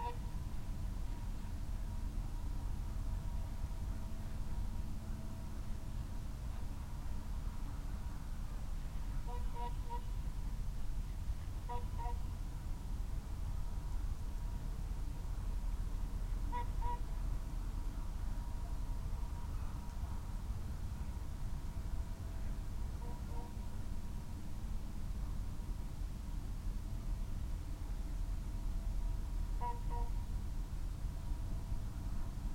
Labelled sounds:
Whooper Swan (Cygnus cygnus)